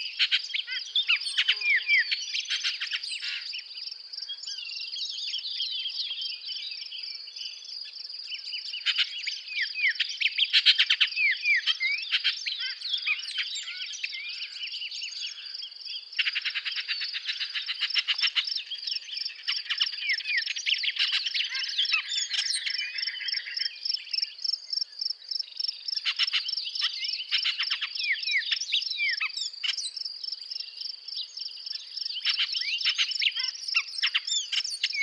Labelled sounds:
Bullock's Oriole (Icterus bullockii)